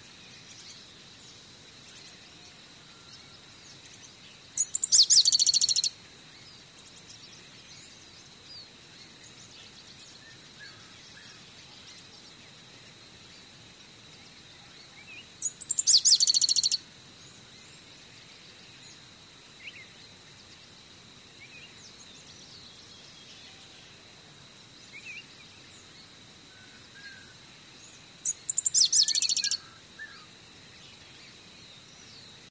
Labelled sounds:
Pale-headed Brushfinch (Atlapetes pallidiceps)
- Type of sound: song